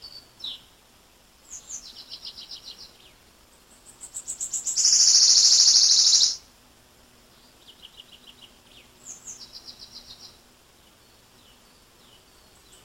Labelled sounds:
Wood Warbler (Phylloscopus sibilatrix)